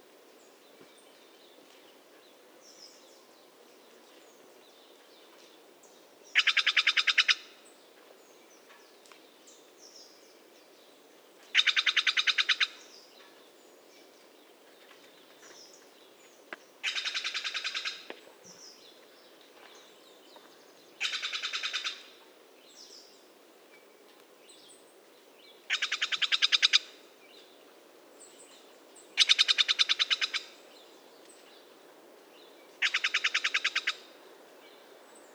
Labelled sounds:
Steller's Jay (Cyanocitta stelleri)
- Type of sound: call